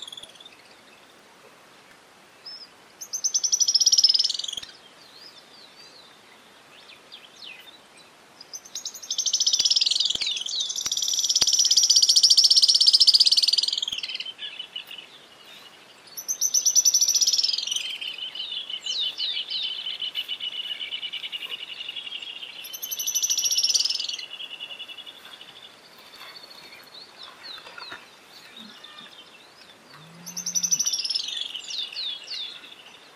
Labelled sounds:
Stripe-crowned Spinetail (Cranioleuca pyrrhophia)
- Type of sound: song